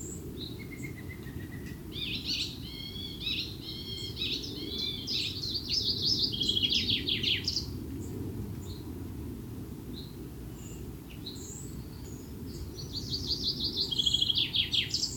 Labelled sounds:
Icterine Warbler (Hippolais icterina)
- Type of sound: song